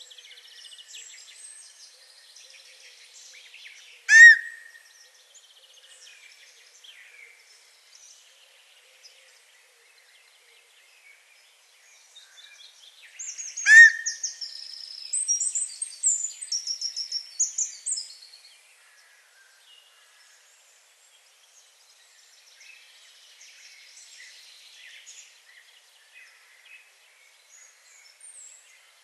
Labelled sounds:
Greater Spotted Eagle (Clanga clanga)
- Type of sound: call